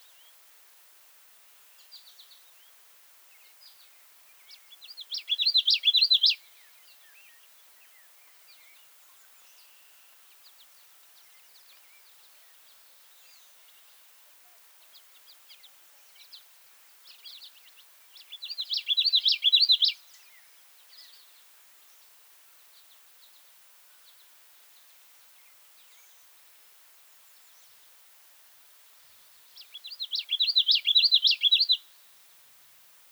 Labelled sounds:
Common Yellowthroat (Geothlypis trichas)
- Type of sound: song